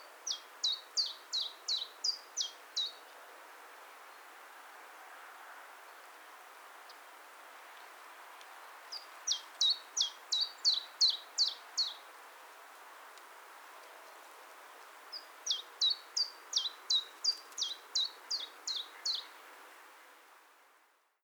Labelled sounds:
Common Chiffchaff (Phylloscopus collybita)
- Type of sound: song